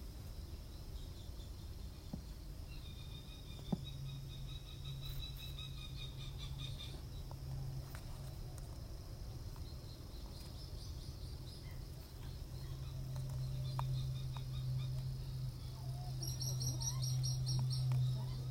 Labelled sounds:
White-necked Petrel (Pterodroma cervicalis)
- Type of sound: call